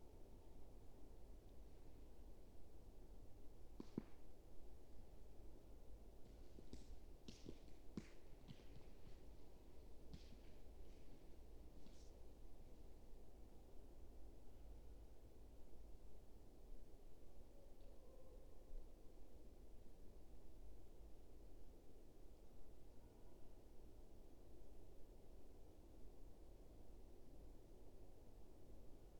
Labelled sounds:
Great Grey Owl (Strix nebulosa)
- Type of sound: song